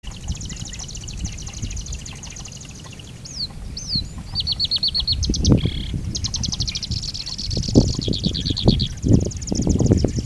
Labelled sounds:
Marsh Grassbird (Helopsaltes pryeri)
- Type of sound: song
- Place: Khasanskiy rayon, Primorskiy kray, Russian Federation
- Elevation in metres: 0
- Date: 2015-06-19 08:30